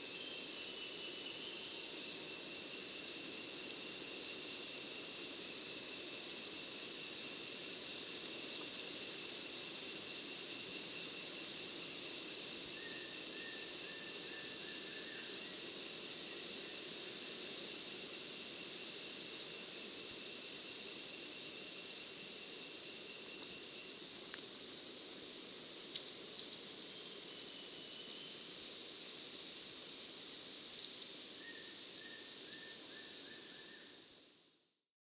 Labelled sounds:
Brown-bellied Stipplethroat (Epinecrophylla gutturalis)